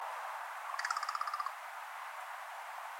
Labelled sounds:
American Crow (Corvus brachyrhynchos)
- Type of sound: call
- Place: Peterborough, Peterborough County, Ontario, Canada
- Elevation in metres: 220
- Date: 2015-03-19 17:00
- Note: Just capturing different sounds I have yet to record